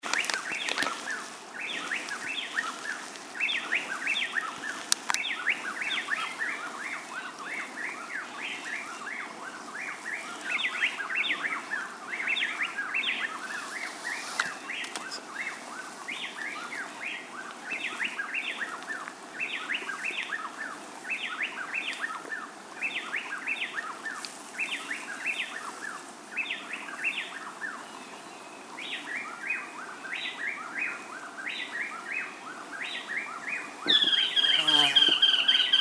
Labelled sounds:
Plain-tailed Wren (Pheugopedius euophrys)
- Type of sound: song
- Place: Reserva Tapichalaca, Valladolid, Zamora-Chinchipe, Ecuador
- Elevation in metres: 2500
- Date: 2014-12-18 08:30